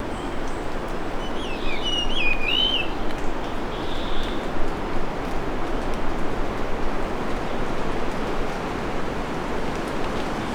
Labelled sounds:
Forest Rock Thrush (Monticola sharpei)
- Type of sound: song
- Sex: male
- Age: adult
- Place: Amber Mountain National Park, Madagascar
- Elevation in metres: 1100
- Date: 2020-10-20 17:50